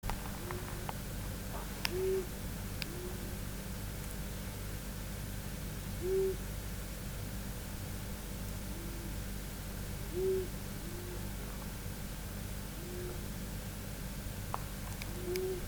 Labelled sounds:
Long-eared Owl (Asio otus)
- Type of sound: song
- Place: Stemasy, Alatyrsky District, Chuvash Republic, Russian Federation
- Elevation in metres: 100
- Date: 2014-03-21 02:00